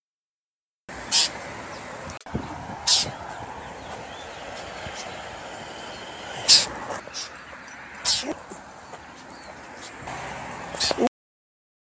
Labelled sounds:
Fiji Woodswallow (Artamus mentalis)
- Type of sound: flight call
- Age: adult
- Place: Denarau, Fiji
- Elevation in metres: 10
- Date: 2017-10-19 17:00
- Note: Recorded with my video camera. Walking along the road looking for birds when I suddenly realize that I am under attack. I have obviously come close to a Fiji Wood Swallow nest in one of the trees